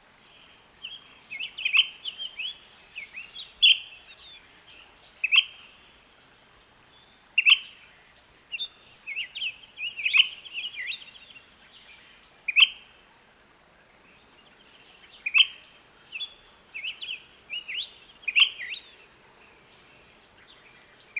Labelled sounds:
Ash-throated Flycatcher (Myiarchus cinerascens)
- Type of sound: call